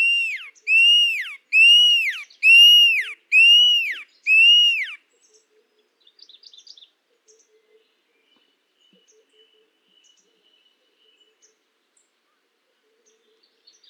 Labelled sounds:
Chinese Babax (Pterorhinus lanceolatus)
- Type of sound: song